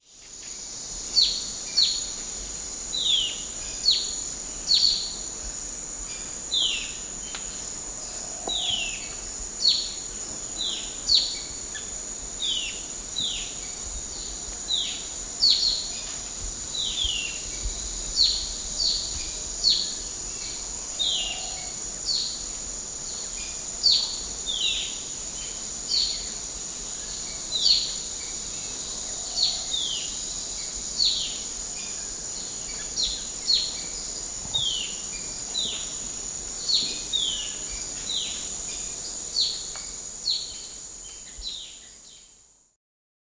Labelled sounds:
Dot-winged Antwren (Microrhopias quixensis)
- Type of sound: call
- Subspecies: virgatus
- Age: adult
- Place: PN Piedras Blancas (near La Gamba), Puntarenas, Costa Rica
- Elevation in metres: 150
- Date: 2023-07-03 11:34